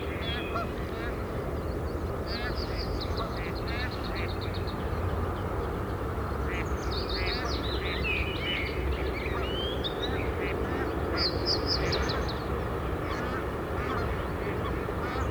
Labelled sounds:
Bar-headed Goose (Anser indicus)